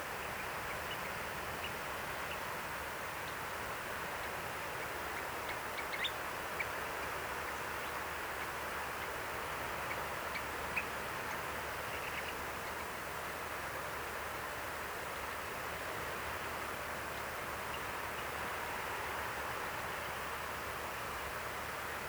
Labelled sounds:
Kentish Plover (Charadrius alexandrinus)
- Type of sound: nocturnal flight call
- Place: Arrondissement d'Arles (near Arles), Bouches-du-Rhone, Provence-Alpes-Côte d'Azur, France
- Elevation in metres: 0
- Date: 2022-04-06 05:00